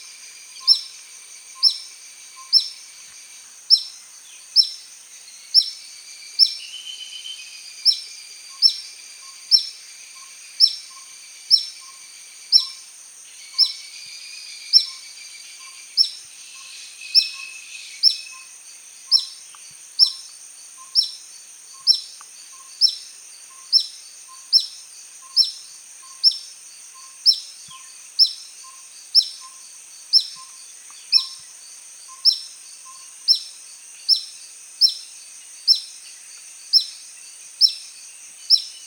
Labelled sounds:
Blue-moustached Bee-eater (Merops mentalis)
- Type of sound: call